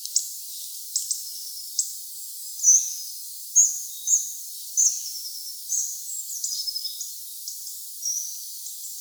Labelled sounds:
Hawfinch (Coccothraustes coccothraustes)
- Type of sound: flight call
- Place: Brin-sur-Seille, Meurthe-et-Moselle, Grand Est, France
- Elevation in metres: 240
- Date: 2017-02-04 10:00